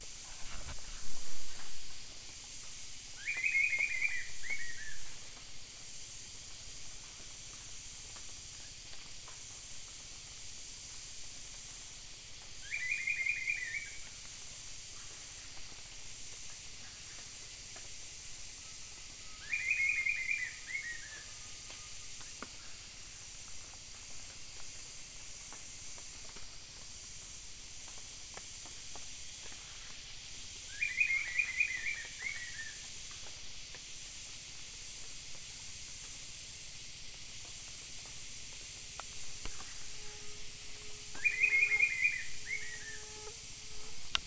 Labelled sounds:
Bright-rumped Attila (Attila spadiceus)
- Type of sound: song
- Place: San Vicente, Orellana, Ecuador
- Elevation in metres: 220
- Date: 2014-07-31 10:00
- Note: Bosque estacionalmente inundado. Sotobosque dominado por Arecaceae